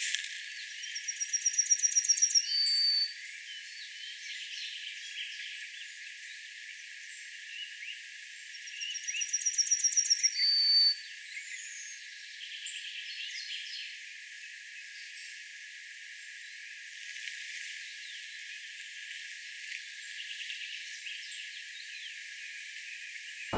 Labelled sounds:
Yellowhammer (Emberiza citrinella)
- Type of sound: song